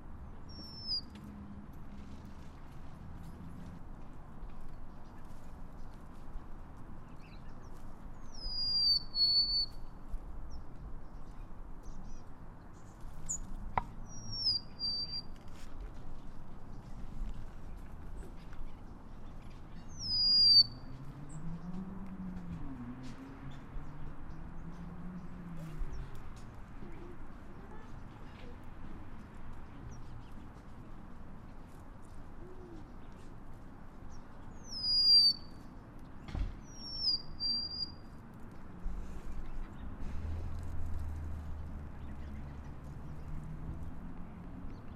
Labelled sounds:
Golden-crowned Sparrow (Zonotrichia atricapilla)
- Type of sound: individuals